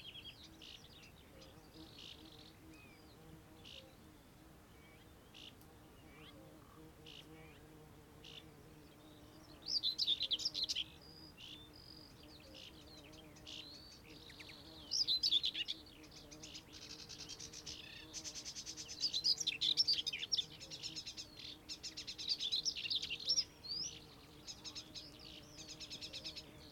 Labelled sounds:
Common Whitethroat (Curruca communis)
- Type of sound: song